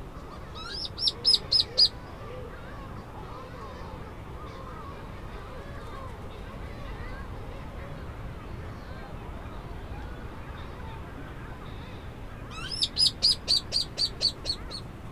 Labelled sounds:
Black-winged Petrel (Pterodroma nigripennis)
- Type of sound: call